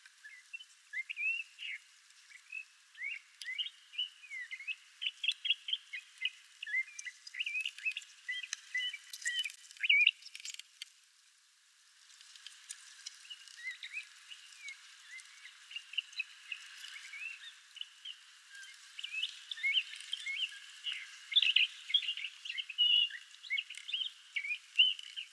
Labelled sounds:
LeConte's Thrasher (Toxostoma lecontei)
- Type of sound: song